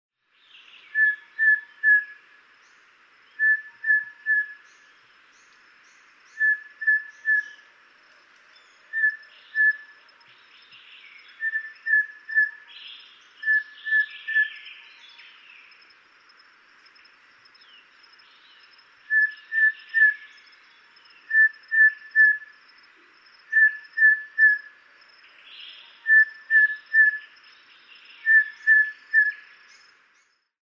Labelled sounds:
Cape Batis (Batis capensis)
- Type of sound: song
- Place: Kurisa Moya, Tzaneen, Limpopo, South Africa
- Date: 2013-02-06 06:00